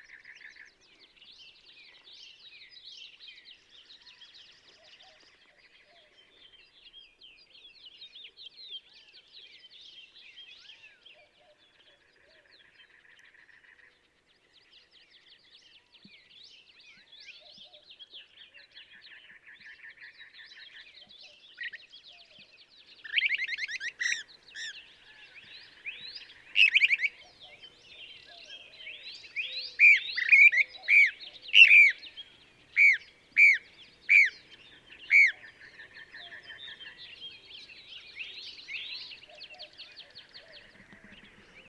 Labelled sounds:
Brown-crested Flycatcher (Myiarchus tyrannulus)
- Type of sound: call